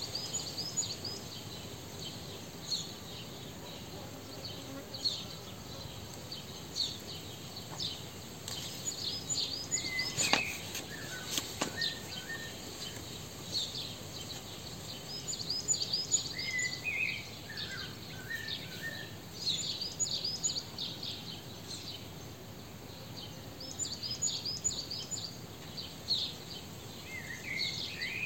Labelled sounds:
Coal Tit (Periparus ater)